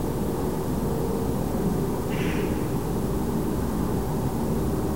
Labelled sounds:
Eurasian Magpie (Pica pica)
- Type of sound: call
- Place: Amersfoort, Graaf Janlaan, Utrecht, Netherlands
- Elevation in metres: 10
- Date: 2018-11-15 04:00